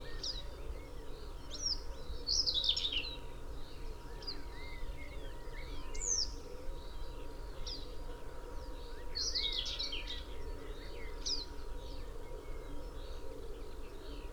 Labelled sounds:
Western Yellow Wagtail (Motacilla flava)
- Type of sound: call
- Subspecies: flavissima
- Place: Ryedale District (near Helperthorpe), North Yorkshire, England, United Kingdom
- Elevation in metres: 90
- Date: 2022-05-14 05:49